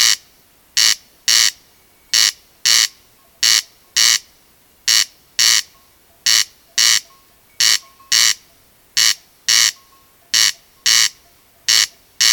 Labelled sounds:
Corn Crake (Crex crex)
- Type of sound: song